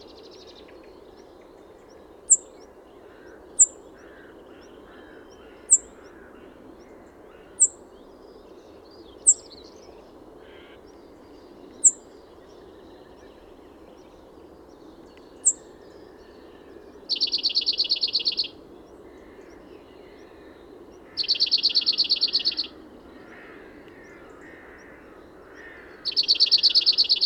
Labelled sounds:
Cirl Bunting (Emberiza cirlus)